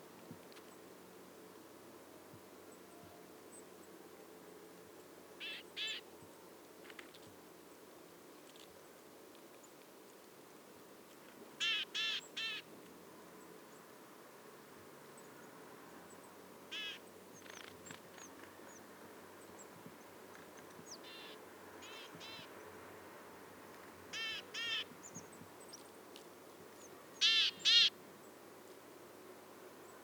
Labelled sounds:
Willow Tit (Poecile montanus)
- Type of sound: call